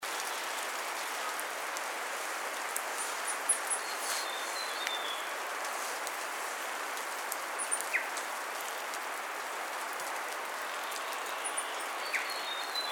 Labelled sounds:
Rifleman (Acanthisitta chloris)
- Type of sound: call
- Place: Arthur's Pass, about 4 km S, South Island, New Zealand
- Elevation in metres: 700
- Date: 2014-11-18 15:30
- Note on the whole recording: Natural high "pseet" and "ti" calls from an unseen pair in Nothofagus forest beside highway